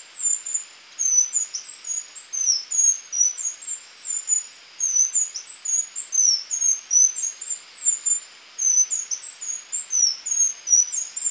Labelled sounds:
Sooty-faced Finch (Arremon crassirostris)
- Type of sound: song